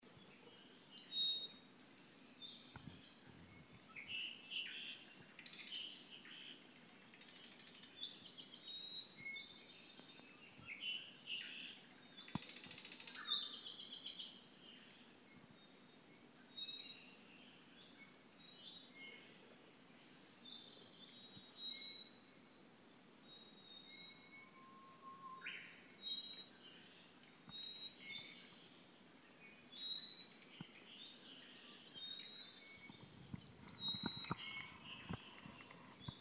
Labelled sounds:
Apapane (Himatione sanguinea)
- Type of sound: call
- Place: Kapolei, Honolulu County, Hawaii, United States
- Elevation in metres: 800
- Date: 2015-12-28 12:04